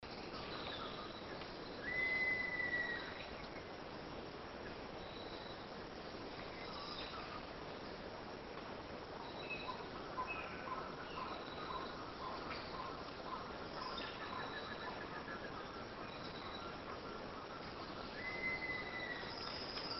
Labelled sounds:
Plumbeous Hawk (Cryptoleucopteryx plumbea)
- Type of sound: song
- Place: Mashpi Lodge - Quito, Pichincha, Ecuador
- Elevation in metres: 850
- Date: 2019-11-06 10:00